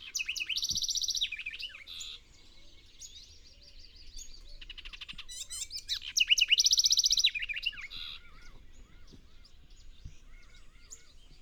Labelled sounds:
House Wren (Troglodytes aedon)